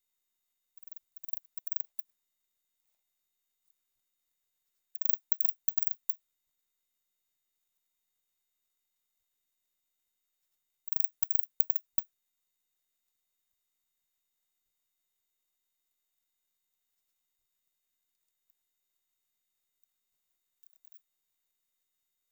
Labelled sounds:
Alpine Saw Bush-cricket (Barbitistes obtusus)
- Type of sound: calling song